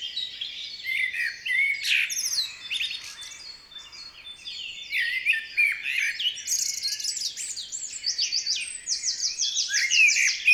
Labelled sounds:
Common Blackbird (Turdus merula)
- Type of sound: song